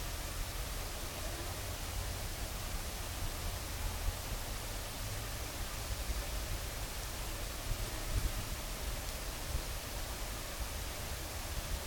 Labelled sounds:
Common Quail (Coturnix coturnix)